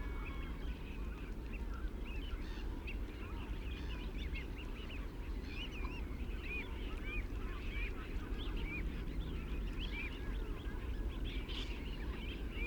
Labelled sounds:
Black-headed Gull (Chroicocephalus ridibundus)
- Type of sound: call